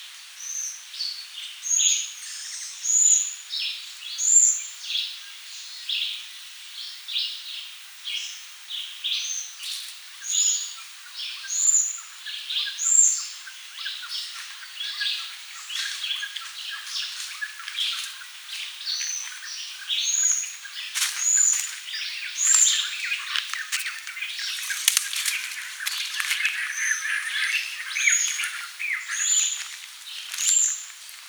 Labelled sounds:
Yellow-olive Flatbill (Tolmomyias sulphurescens)
- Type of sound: song
- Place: Parque Deininger, La Libertad, El Salvador
- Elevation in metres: 50
- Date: 2018-05-09 08:50